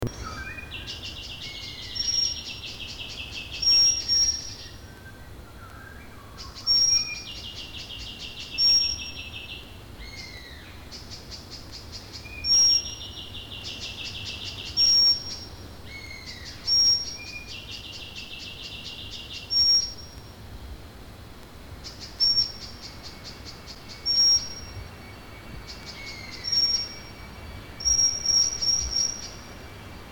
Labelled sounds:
White-crowned Forktail (Enicurus leschenaulti)
- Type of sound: song
- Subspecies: frontalis
- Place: Borneo Rainforest Lodge, Danum Valley, Sabah, Borneo, Malaysia
- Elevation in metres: 150
- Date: 1996-12-24 10:00